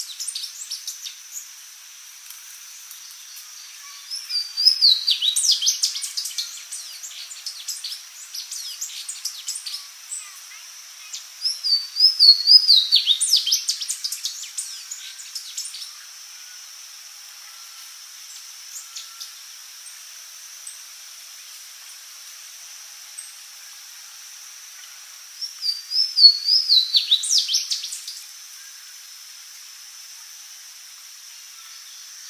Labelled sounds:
Louisiana Waterthrush (Parkesia motacilla)